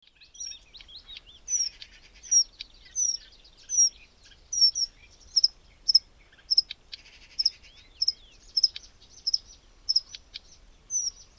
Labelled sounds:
Bluethroat (Luscinia svecica)
- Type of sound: alarm call
- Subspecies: cyanecula
- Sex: male
- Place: Dune reserve near Castricum, Noord-Holland, Netherlands
- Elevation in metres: 0
- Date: 2002-05-31 08:00